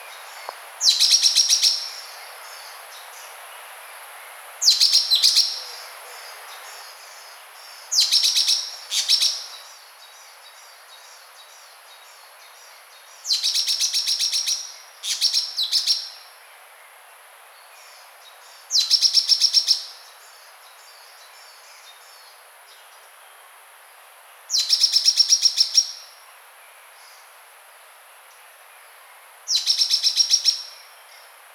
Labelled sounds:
Common Square-tailed Drongo (Dicrurus ludwigii)
- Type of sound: call, drumming
- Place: Vikongwa camp and general area, Ndundulu, Udzungwa Mts, Tanzania
- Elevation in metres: 1400
- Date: 2018-11-04 08:12